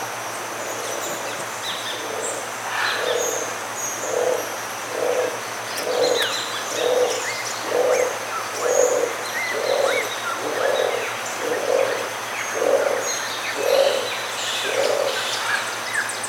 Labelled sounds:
Bare-throated Tiger Heron (Tigrisoma mexicanum)
- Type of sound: Call
- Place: Carara, Puntarenas, Costa Rica
- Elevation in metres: 80
- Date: 2019-01-06 06:24